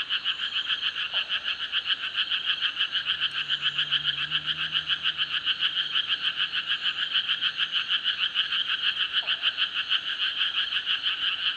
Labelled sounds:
Broad-palmed Frog (Litoria latopalmata)
- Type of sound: advertisement call